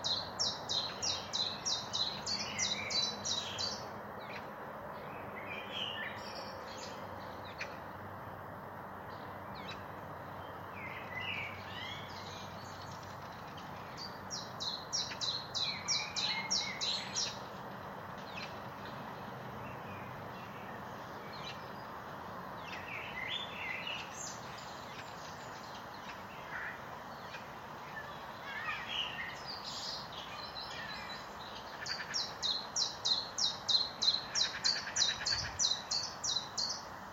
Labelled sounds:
Common Chiffchaff (Phylloscopus collybita)
- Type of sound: song